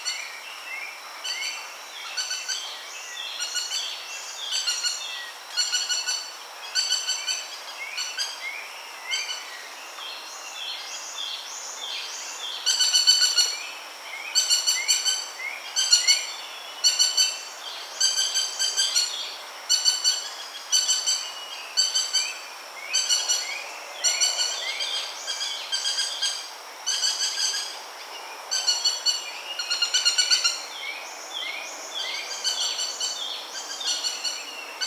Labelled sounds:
Yellow-faced Flameback (Chrysocolaptes xanthocephalus)
- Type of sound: song